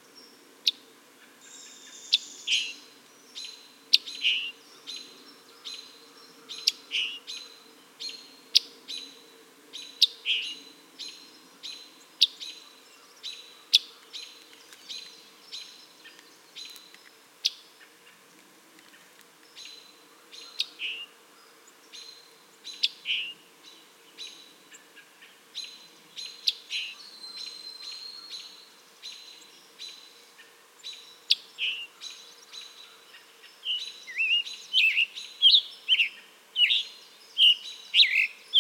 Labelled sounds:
Scarlet Tanager (Piranga olivacea)